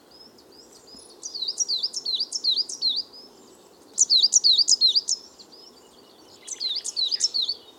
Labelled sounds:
Coal Tit (Periparus ater)
- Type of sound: song
- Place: Forest of Fontainebleau (near Arbonne-la-Forêt), Seine-et-Marne, Île-de-France, France
- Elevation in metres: 80
- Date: 2021-06-19 09:30